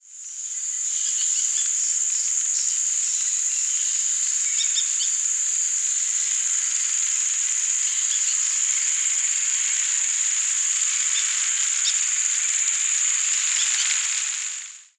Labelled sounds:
Japanese Sparrowhawk (Accipiter gularis)
- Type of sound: flight call
- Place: Dairy Farm Nature Park, Singapore
- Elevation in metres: 50
- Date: 2020-11-25 09:00
- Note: Most probably a Japanese Sparrowhawk. Was observed chasing a large Cuculus/Hierococcyx cuckoo (probably on migration)